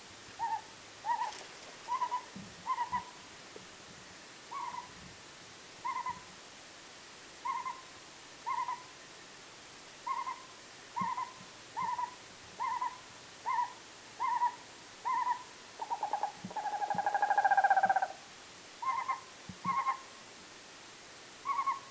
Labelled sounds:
Western Screech Owl (Megascops kennicottii)